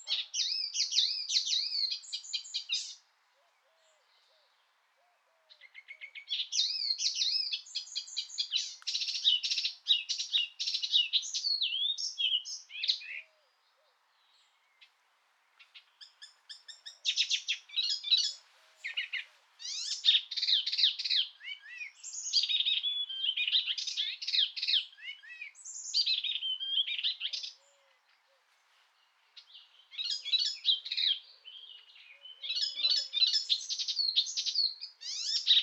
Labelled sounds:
Icterine Warbler (Hippolais icterina)
- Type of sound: song